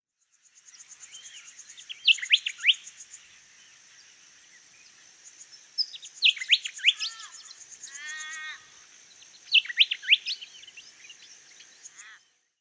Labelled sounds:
White-plumed Honeyeater (Ptilotula penicillata)
- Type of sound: song
- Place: Longreach, Queensland, Australia
- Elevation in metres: 190
- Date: 2014-03-27 16:00